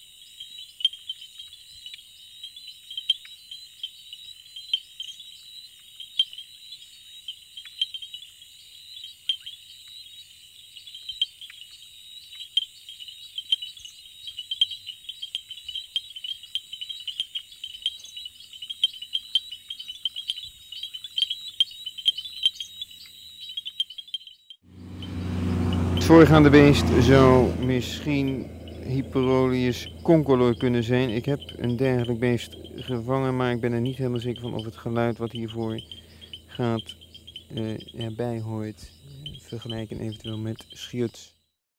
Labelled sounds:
Variable Reed Frog (Hyperolius concolor)